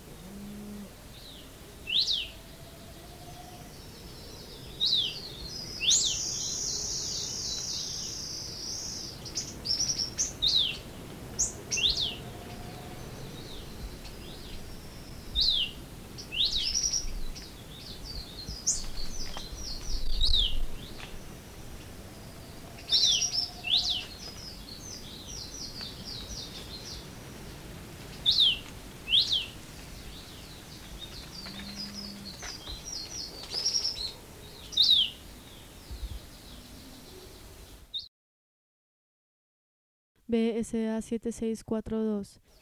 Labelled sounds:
Slaty Brushfinch (Atlapetes schistaceus)